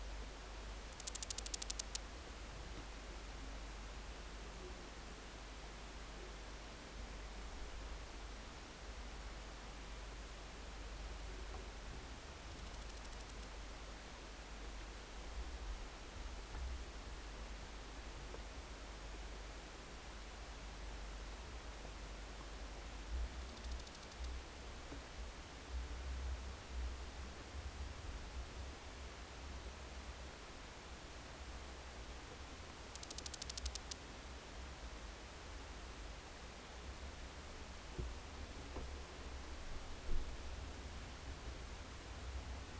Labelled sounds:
Andros Bright Bush-cricket (Poecilimon klausgerhardi)
- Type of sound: calling song
- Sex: male
- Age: adult
- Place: Andros, Greece
- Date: 2004-05-26 22:55
- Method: studio recording
- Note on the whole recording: leg LW, Greece, 17°C